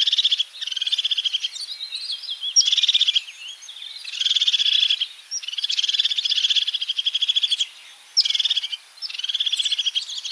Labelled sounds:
European Crested Tit (Lophophanes cristatus)